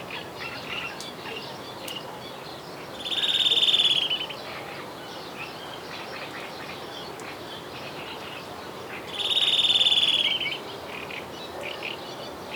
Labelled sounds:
Iraq Babbler (Argya altirostris)
- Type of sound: song